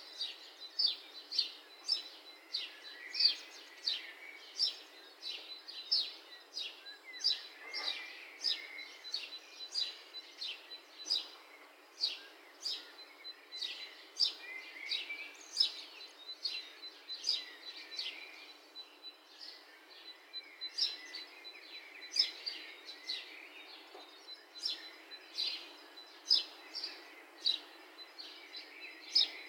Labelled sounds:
House Sparrow (Passer domesticus)